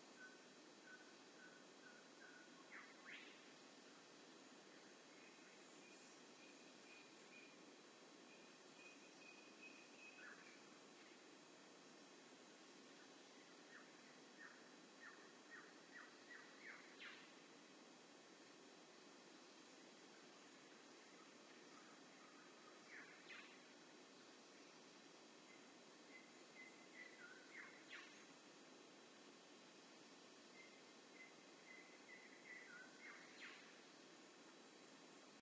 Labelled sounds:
Black-chinned Whistler (Pachycephala mentalis)
- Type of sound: song